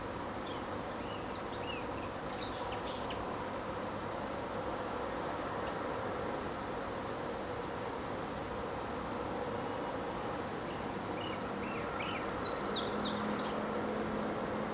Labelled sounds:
Marsh Warbler (Acrocephalus palustris)
- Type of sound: nocturnal flight call
- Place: Dunkerque, Nord, Hauts-de-France, France
- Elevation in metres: 10
- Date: 2020-05-21 00:54
- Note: Icterine or Marsh Warbler